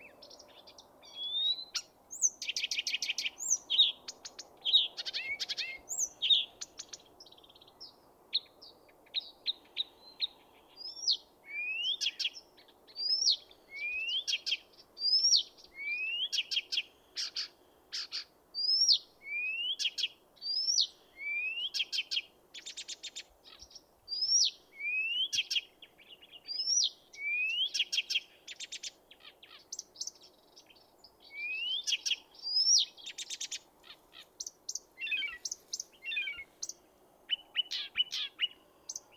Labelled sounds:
Blyth's Reed Warbler (Acrocephalus dumetorum)
- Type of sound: song